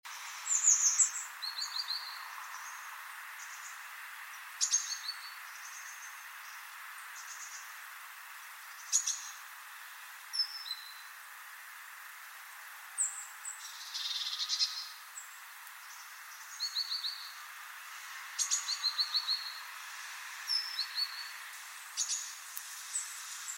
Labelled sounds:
Eurasian Blue Tit (Cyanistes caeruleus)
- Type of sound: call
- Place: Genneper Parken, Eindhoven, Noord-Brabant, Netherlands
- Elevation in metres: 20
- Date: 0221-09-28 09:56